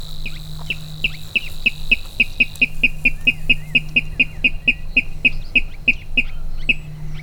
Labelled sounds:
Water Rail (Rallus aquaticus)
- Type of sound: song
- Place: Saint-Vigor-d'Ymonville, Seine-Maritime, Normandie, France
- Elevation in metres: 0
- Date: 2017-05-02 20:13